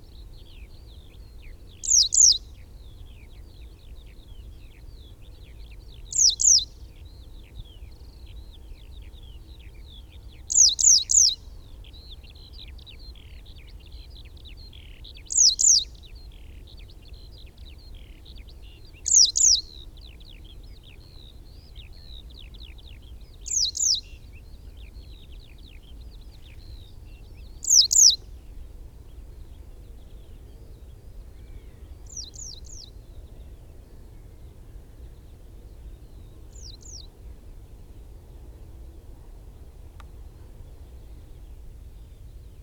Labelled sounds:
Western Yellow Wagtail (Motacilla flava)
- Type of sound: call